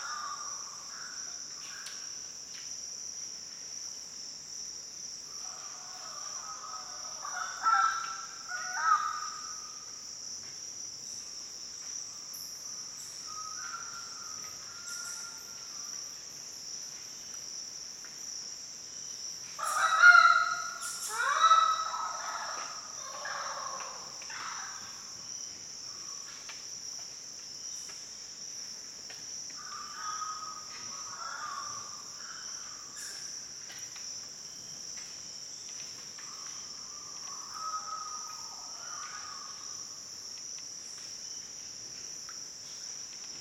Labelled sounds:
Orange-footed Scrubfowl (Megapodius reinwardt)
- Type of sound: song